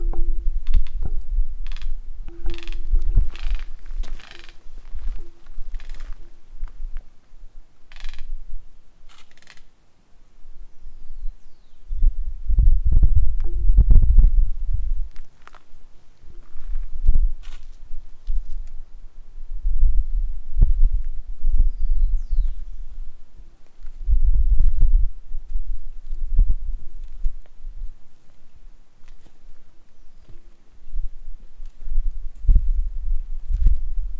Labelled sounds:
Black-billed Mountain Toucan (Andigena nigrirostris)
- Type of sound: call
- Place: Angostura, Antioquia, Colombia
- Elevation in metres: 2700
- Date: 2016-04-13 07:00
- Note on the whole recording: One individual of a breeding pair was foraging at forest edge of high andean forest near to a small track. The individual fed of a fruiting tree close to the forest. Recording istance was 5 meters